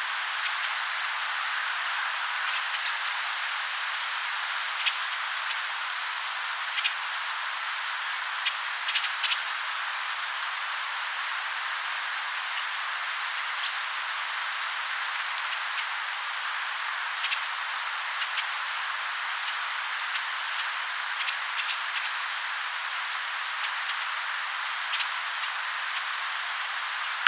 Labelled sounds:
Eastern Bluebird (Sialia sialis)
- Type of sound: call